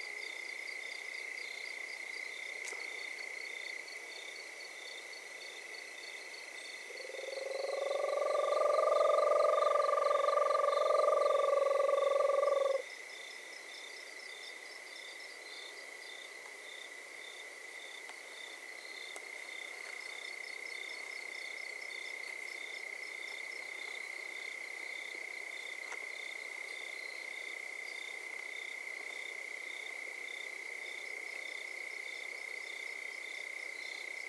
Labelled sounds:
Eastern Screech Owl (Megascops asio)
- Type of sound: song